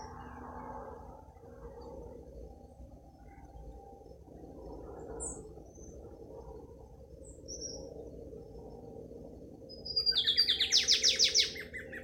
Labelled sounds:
Flavescent Warbler (Myiothlypis flaveola)
- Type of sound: duet